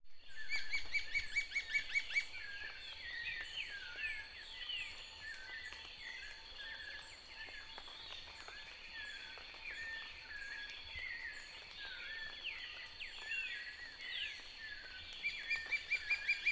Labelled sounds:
Planalto Woodcreeper (Dendrocolaptes platyrostris)
- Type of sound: song
- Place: Fazenda montes claros, Sao Jose dos Campos, state of Sao Paulo, Brazil
- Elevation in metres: 700
- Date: 2015-01-11 08:00